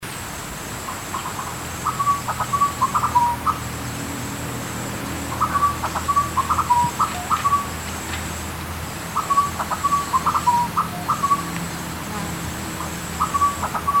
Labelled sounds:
Song Wren (Cyphorhinus phaeocephalus)
- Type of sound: song
- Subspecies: phaeocephalus
- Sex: male
- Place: El Oro: Reserva Buenaventura 9 km WNW Piñas, Ecuador
- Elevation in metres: 510
- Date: 2018-04-11 17:17
- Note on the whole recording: Countersinging across the road